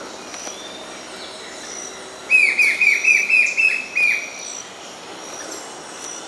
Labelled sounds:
Cocoa Woodcreeper (Xiphorhynchus susurrans)
- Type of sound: call
- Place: Universidad de Panama Bosque Experimental, Provincia de Darién, Panama
- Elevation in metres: 50
- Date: 2018-03-22 06:30
- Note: Secondary forest. Recording unmodified